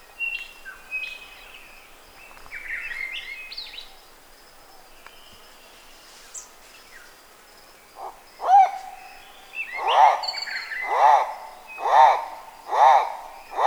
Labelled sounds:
Schalow's Turaco (Tauraco schalowi)
- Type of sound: song